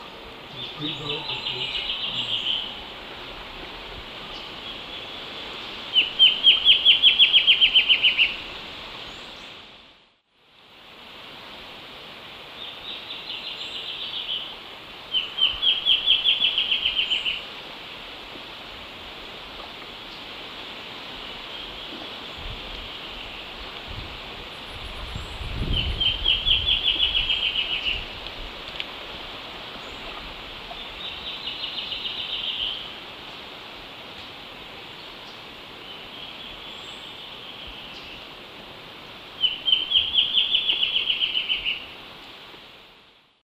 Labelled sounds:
Black-chinned Antbird (Hypocnemoides melanopogon)
- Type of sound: duet